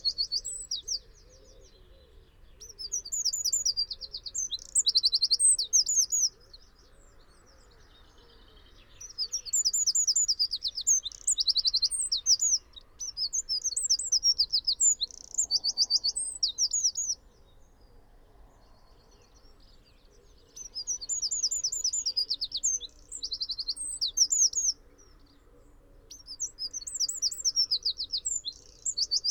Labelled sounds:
Eurasian Wren (Troglodytes troglodytes)
- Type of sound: song
- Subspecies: troglodytes
- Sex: male
- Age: adult
- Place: Ryedale District (near Helperthorpe), North Yorkshire, England, United Kingdom
- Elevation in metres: 80
- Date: 2020-03-25 05:59
- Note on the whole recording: Wren song ... dpa 4060s in parabolic to MixPre3 ... not filtered ... background noise